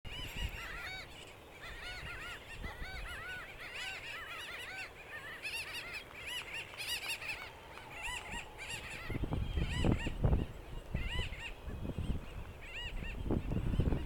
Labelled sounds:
Spectacled Tern (Onychoprion lunatus)
- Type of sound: call, flight call
- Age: adult
- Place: Kure Atoll, United States
- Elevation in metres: 1
- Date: 2021-03-29 09:00
- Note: Small breeding colony of spectacled (grey-backed) terns. Birds heard in recording not yet on eggs, but landed in colony and calling amongst each other. Some birds calling from ground, other is characteristic flight call. 'Iwa breeding call heard in background, plus brown noddy and white tern